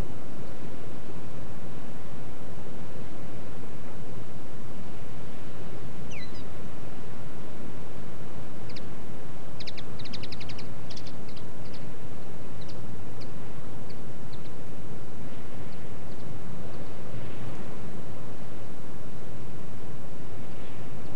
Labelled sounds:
Common Linnet (Linaria cannabina)
- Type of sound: flight call